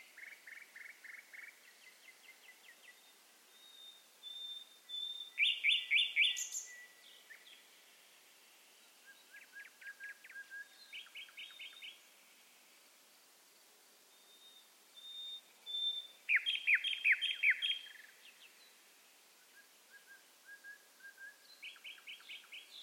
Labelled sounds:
Common Nightingale (Luscinia megarhynchos)
- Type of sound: song